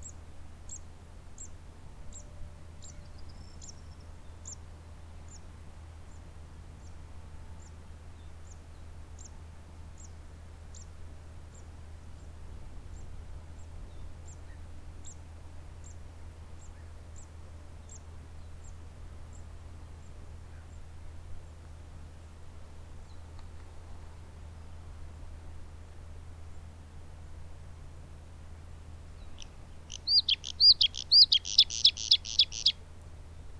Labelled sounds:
Bluethroat (Luscinia svecica)
- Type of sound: song